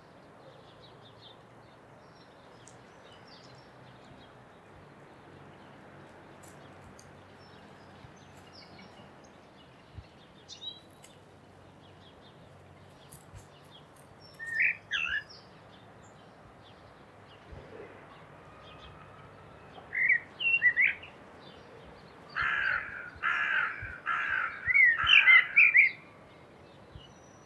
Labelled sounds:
Common Blackbird (Turdus merula)
- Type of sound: song